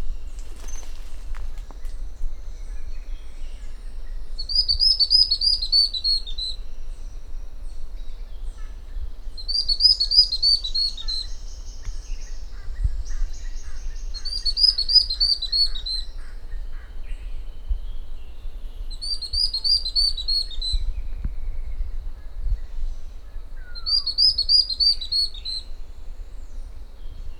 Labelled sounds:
White-bibbed Antbird (Myrmoderus loricatus)
- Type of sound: song